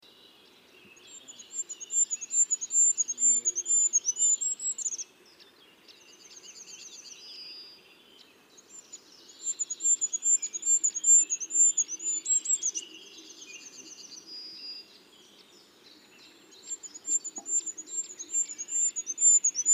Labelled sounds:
Goldcrest (Regulus regulus)
- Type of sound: song
- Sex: male
- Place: Noteć Forest (near Chlebowo), Wielkopolskie Voivodeship, Poland
- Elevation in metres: 70
- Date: 2014-06-07 08:30